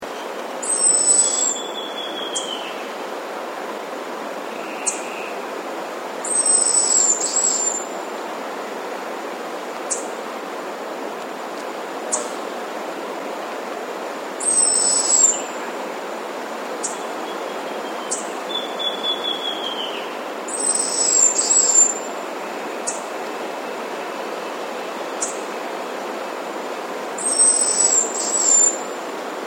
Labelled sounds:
Masked Tanager (Stilpnia nigrocincta)
- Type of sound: call, song
- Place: Serranía Pilón, Pilón Lajas Biosphere Reserve, Beni, Bolivia
- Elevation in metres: 350
- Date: 1998-02-08 15:54
- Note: Not seen. At 800 m. LNS #88051